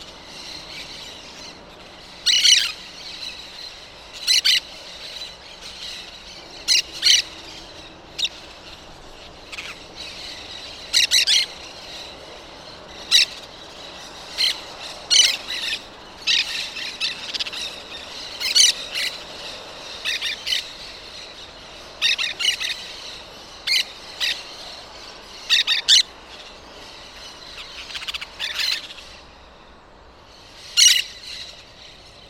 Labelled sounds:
Yellow-chevroned Parakeet (Brotogeris chiriri)
- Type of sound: call